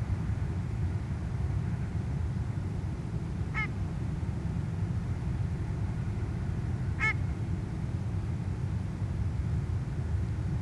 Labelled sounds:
Barnacle Goose (Branta leucopsis)
- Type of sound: nocturnal flight call